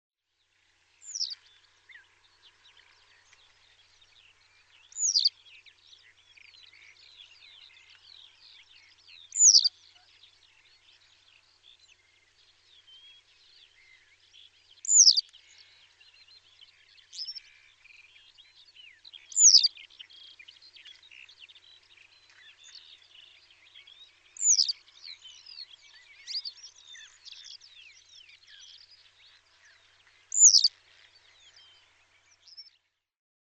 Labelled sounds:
Western Yellow Wagtail (Motacilla flava)
- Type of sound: call
- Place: Tselinograd, Kazakhstan
- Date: 2023-05-28 06:00